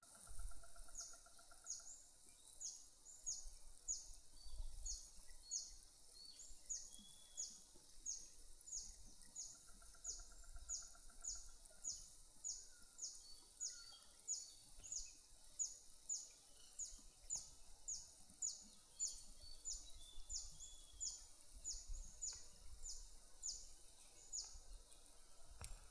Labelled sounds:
Yellow-bellied Fantail (Chelidorhynx hypoxanthus)
- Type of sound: call
- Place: Bao Shan Shi, Yun Nan Sheng, China
- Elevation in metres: 1800
- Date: 2023-01-27 13:09